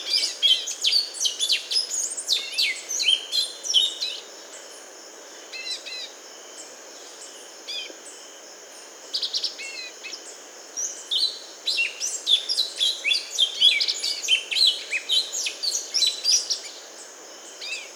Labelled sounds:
Orange-throated Tanager (Wetmorethraupis sterrhopteron)
- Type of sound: song
- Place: Reserva Maycu, Nangaritza, Provincia de Zamora Chinchipe, Ecuador
- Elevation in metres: 1000
- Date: 2022-02-15 11:00